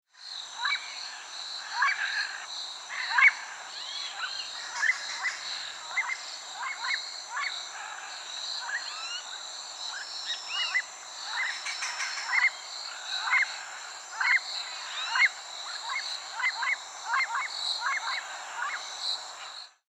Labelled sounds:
Yellow-naped Amazon (Amazona auropalliata)
- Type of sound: call
- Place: Carara NP area, Puntarenas, Costa Rica
- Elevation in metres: 10
- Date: 2010-03-22 17:55
- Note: (Background: Scarlet Macaw, Great Kiskadee)